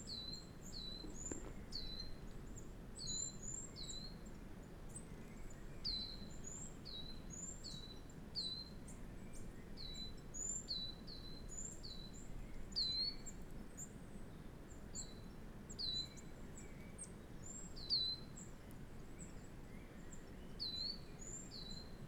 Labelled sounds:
Coal Tit (Periparus ater)
- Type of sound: call